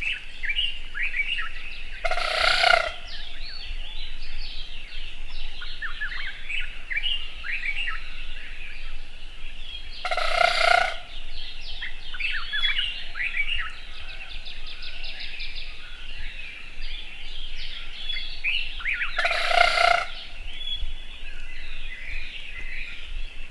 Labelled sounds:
African Broadbill (Smithornis capensis)
- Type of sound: song